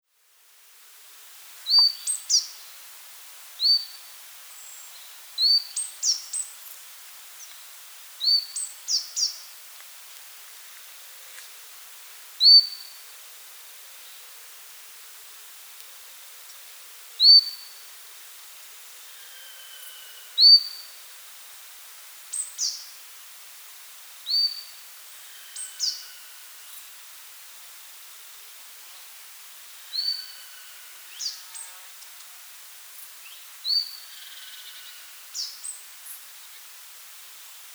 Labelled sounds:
Marsh Tit (Poecile palustris)
- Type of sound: call
- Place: Naturpark Stromberg-Heuchelberg, Baden-Württemberg, Germany
- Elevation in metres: 420
- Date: 2014-08-20
- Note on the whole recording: Foraging in treetops. Mixed forest, early evening